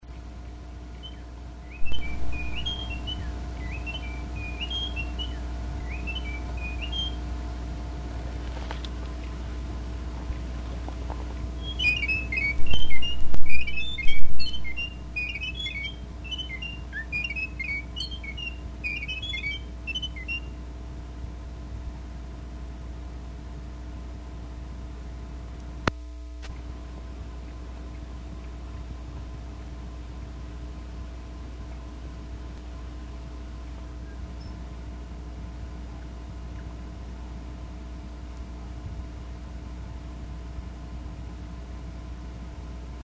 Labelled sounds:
Munchique Wood Wren (Henicorhina negreti)
- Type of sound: song
- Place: Colombia Parque Natural Munchique, sector Romelia, Colombia
- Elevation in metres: 2500
- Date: 2007-04-04 07:00